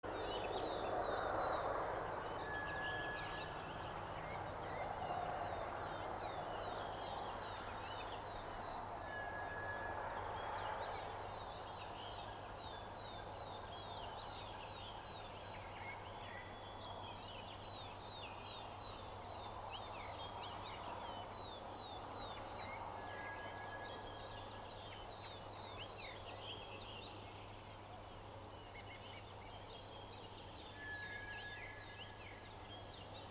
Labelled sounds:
Hazel Grouse (Tetrastes bonasia)
- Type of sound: song
- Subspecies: sibiricus
- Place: Surgutsky District, Khanty-Mansiyskiy avtonomnyy okrug, Russian Federation
- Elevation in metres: 70
- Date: 2018-05-29 02:00